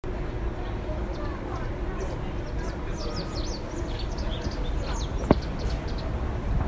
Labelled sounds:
White Wagtail (Motacilla alba)
- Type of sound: song
- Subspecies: yarrellii
- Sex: male
- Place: Stansted Airport London (near Takeley), Essex, England, United Kingdom
- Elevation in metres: 110
- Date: 2017-12-09 09:00